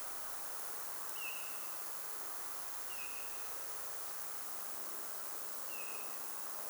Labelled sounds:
Eurasian Bullfinch (Pyrrhula pyrrhula)
- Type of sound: flight call, nocturnal flight call
- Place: Hov, Uppsala, Uppsala län, Sweden
- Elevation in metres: 30
- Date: 2021-10-30 05:02